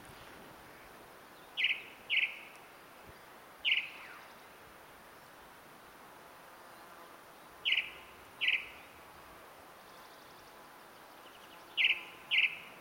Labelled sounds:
Ring Ouzel (Turdus torquatus)
- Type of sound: song
- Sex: male
- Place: Montmaur, Hautes-Alpes, Provence-Alpes-Côte d'Azur, France
- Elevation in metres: 1600
- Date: 2019-06-01 09:30